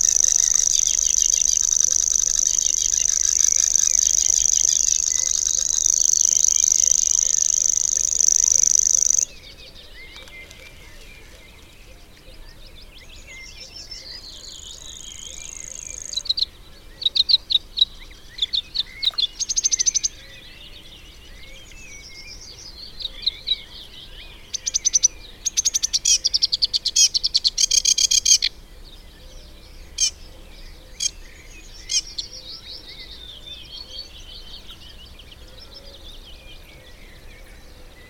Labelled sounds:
Common Grasshopper Warbler (Locustella naevia)
- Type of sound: song